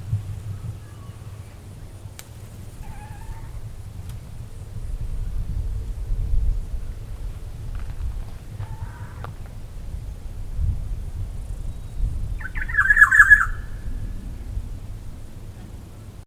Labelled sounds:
Olive-backed Oriole (Oriolus sagittatus)
- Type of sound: call